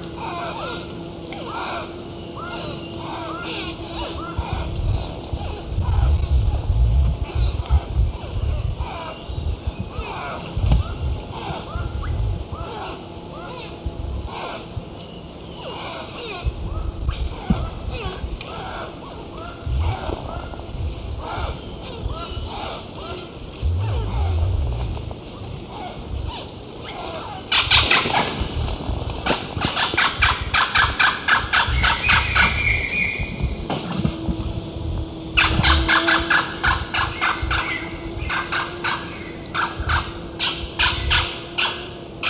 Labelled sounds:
Russet-backed Oropendola (Psarocolius angustifrons)
- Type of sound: call